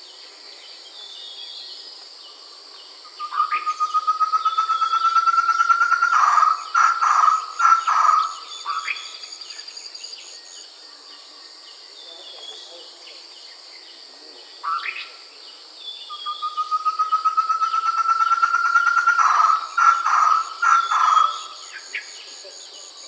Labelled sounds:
Ferruginous Partridge (Caloperdix oculeus)
- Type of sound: song
- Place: Bakalalan, Bahagian Limbang, Sarawak, Malaysia
- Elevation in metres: 950
- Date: 2015-07-01 07:00
- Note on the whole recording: Roadside secondry forest